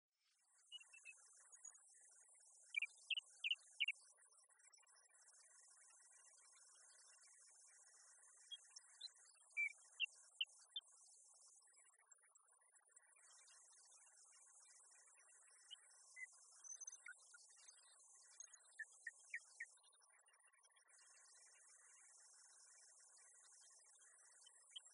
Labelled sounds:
Thrush Nightingale (Luscinia luscinia)
- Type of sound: song
- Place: Kremnaje, Žytkavicki rajon, Homieĺskaja voblasć, Belarus
- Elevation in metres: 120
- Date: 2018-04-30 09:00
- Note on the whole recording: highpass filter, noise reducition, bird singing in little trees beside the prypjat meadow